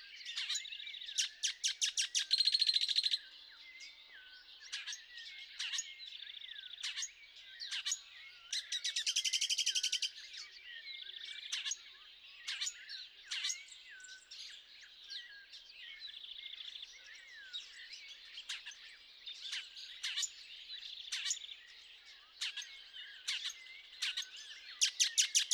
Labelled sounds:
White-throated Towhee (Melozone albicollis)
- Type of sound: song